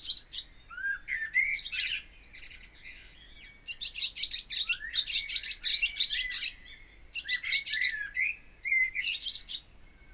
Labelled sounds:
Barn Swallow (Hirundo rustica)
- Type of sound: song